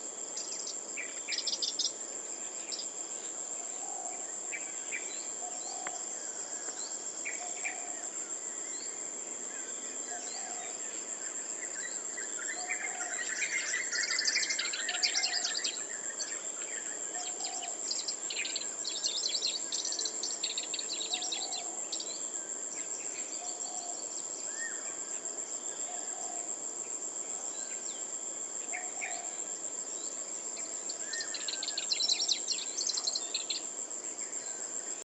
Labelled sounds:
Pallas's Grasshopper Warbler (Helopsaltes certhiola)